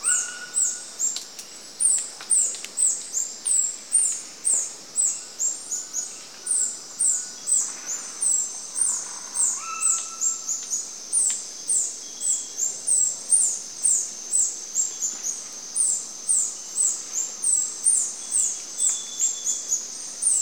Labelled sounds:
Reddish Hermit (Phaethornis ruber)
- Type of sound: song